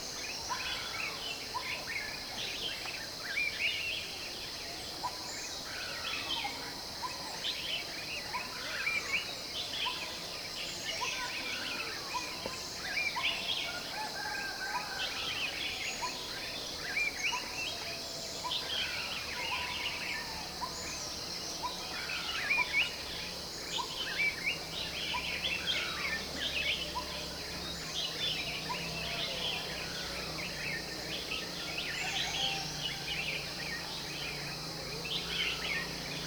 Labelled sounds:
Coppersmith Barbet (Psilopogon haemacephalus)
- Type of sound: song